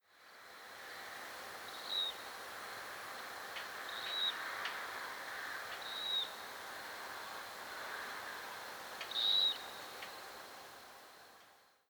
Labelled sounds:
Dunlin (Calidris alpina)
- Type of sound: nocturnal flight call
- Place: Tarnos, Landes, Nouvelle-Aquitaine, France
- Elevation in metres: 40
- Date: 2021-05-18 22:43